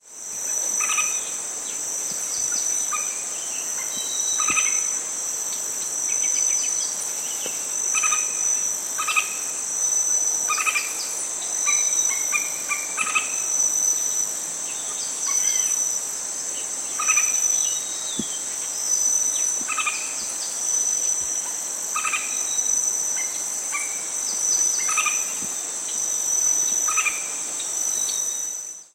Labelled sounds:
Crimson-crested Woodpecker (Campephilus melanoleucos)
- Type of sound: call
- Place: Roura, Beauséjour, French Guiana
- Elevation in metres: 110
- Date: 2019-09-09 09:00